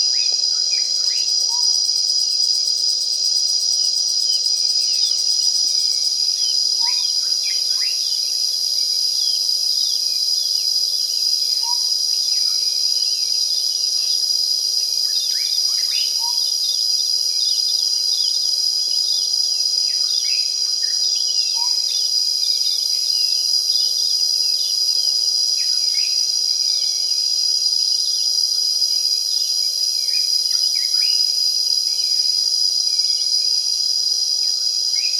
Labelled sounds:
Black-fronted Bushshrike (Chlorophoneus nigrifrons)
- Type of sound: call